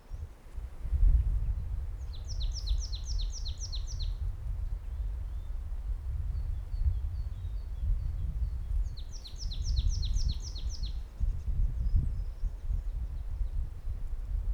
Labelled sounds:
Marsh Tit (Poecile palustris)
- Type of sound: song